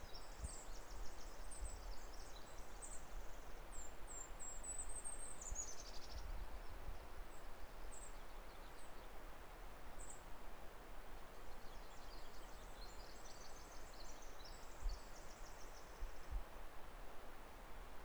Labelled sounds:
Chestnut-backed Chickadee (Poecile rufescens)
- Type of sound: call